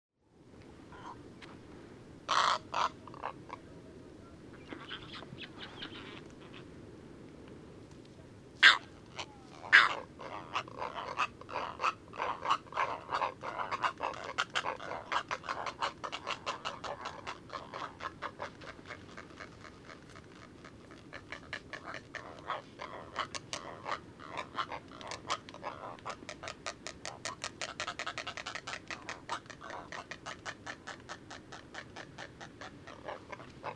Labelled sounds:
Dimorphic Egret (Egretta dimorpha)
- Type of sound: call
- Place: Nosy Ve, Toliara, Madagascar
- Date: 2012-10-18 09:00